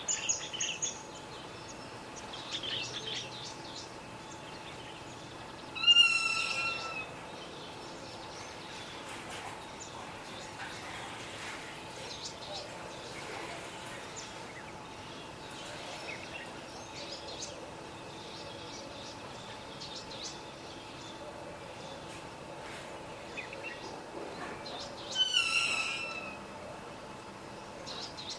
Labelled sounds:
Black Sparrowhawk (Accipiter melanoleucus)
- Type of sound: call